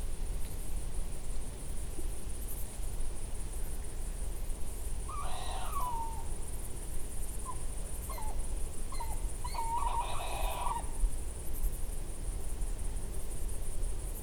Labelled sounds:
Tawny Owl (Strix aluco)